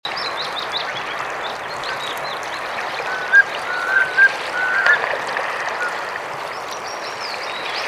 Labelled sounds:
Common Scoter (Melanitta nigra)
- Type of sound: call, song
- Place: An Gearasdan, Na Gàidhealtachd, Scotland, United Kingdom
- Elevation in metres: 0
- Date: 2021-04-24 13:17